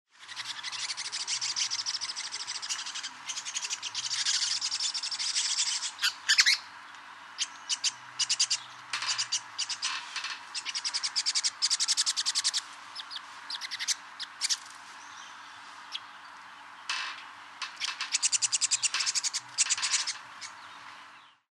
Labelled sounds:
African Paradise Flycatcher (Terpsiphone viridis)